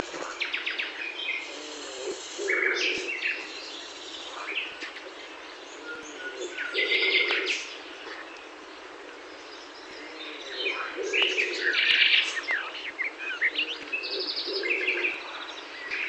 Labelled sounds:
Common Wood Pigeon (Columba palumbus)
- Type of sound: song
- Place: Dombes swamp, France
- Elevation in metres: 280
- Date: 2012-05-01 09:30